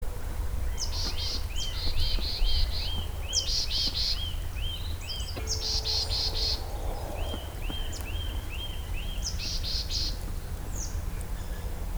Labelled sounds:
Marsh Tit (Poecile palustris)
- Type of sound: call
- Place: Yasnoye, gorod Artem, Primorskiy kray, Russian Federation
- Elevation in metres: 20
- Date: 2015-04-20 09:00